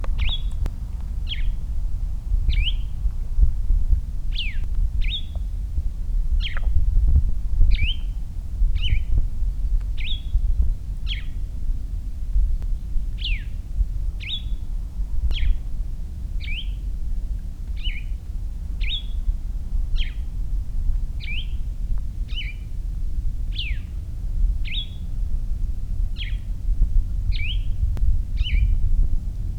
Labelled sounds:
Grey Vireo (Vireo vicinior)
- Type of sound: song
- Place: Colorado National Monument (near Fruita), Mesa County, Colorado, United States
- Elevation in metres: 1600
- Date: 2018-08-11 06:30